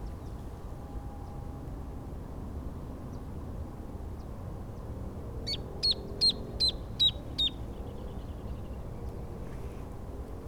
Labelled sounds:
Freckle-breasted Thornbird (Phacellodomus striaticollis)
- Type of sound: song